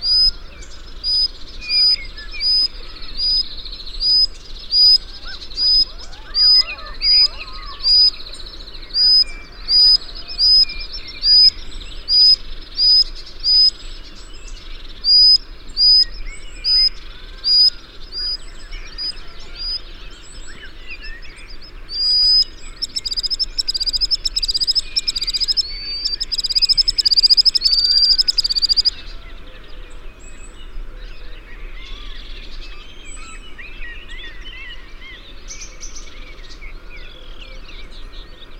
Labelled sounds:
Common Sandpiper (Actitis hypoleucos)